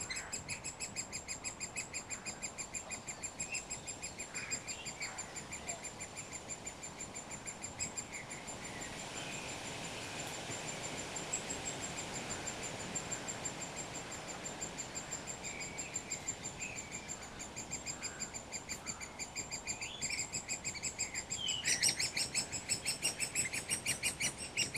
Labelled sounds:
Great Spotted Woodpecker (Dendrocopos major)